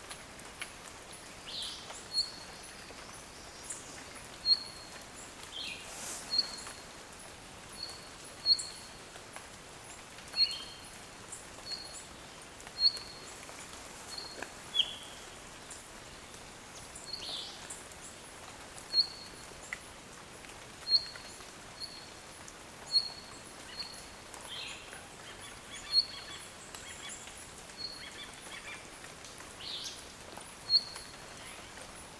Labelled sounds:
Black-collared Jay (Cyanolyca armillata)
- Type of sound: call